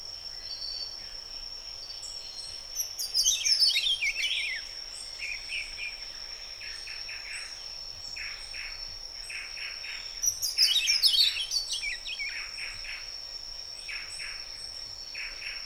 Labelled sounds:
Buff-throated Saltator (Saltator maximus)
- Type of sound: song
- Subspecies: maximus
- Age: adult
- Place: Lagoa dos Gatos, Pernambuco, Brazil
- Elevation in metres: 550
- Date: 2023-11-17 05:32